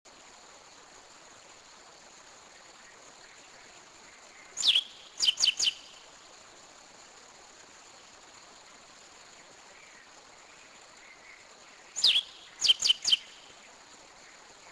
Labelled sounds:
Rusty Sparrow (Aimophila rufescens)
- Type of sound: song
- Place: Reserva Ecológica Sierra de San Juan--La Noria, Nayarit, Mexico
- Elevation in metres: 1600
- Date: 2014-06-20 10:30